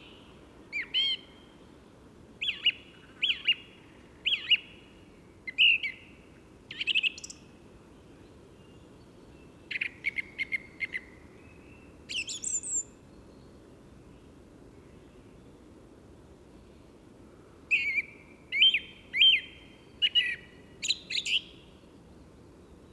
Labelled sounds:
Song Thrush (Turdus philomelos)
- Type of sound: song